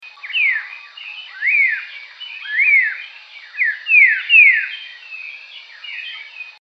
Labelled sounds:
Golden Monarch (Carterornis chrysomela)
- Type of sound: song
- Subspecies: kordensis
- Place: Biak Island, Indonesia
- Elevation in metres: 30
- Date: 2009-07-20